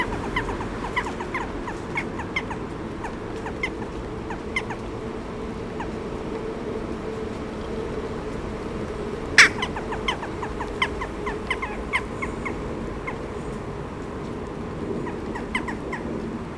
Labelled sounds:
Western Jackdaw (Coloeus monedula)
- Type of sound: call
- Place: Arrondissement Antwerpen (near Borsbeek), Antwerp, Flanders, Belgium
- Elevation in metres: 10
- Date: 2023-11-11